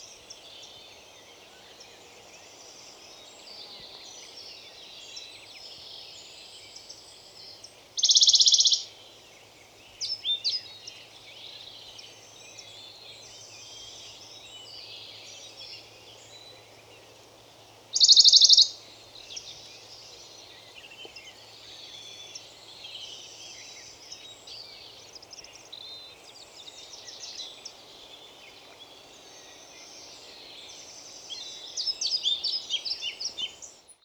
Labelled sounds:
European Pied Flycatcher (Ficedula hypoleuca)
- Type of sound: subsong